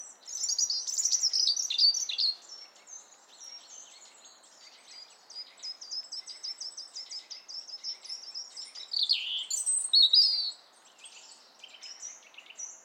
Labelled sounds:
European Robin (Erithacus rubecula)
- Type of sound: song
- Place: Arrondissement de Poitiers (near Fontaine-le-Comte), Vienne, Nouvelle-Aquitaine, France
- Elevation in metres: 130
- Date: 2022-02-08 15:00
- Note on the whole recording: BP4025, Zoom F6, EQ